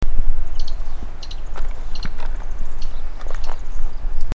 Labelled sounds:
White-throated Treerunner (Pygarrhichas albogularis)
- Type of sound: call
- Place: Argentina PN Lanín, Aluminé Department, Neuquen, Argentina
- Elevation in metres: 1100
- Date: 2013-02-26 14:35